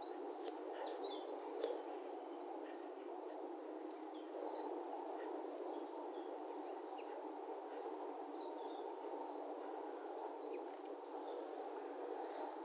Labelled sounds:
Short-toed Treecreeper (Certhia brachydactyla)
- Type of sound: call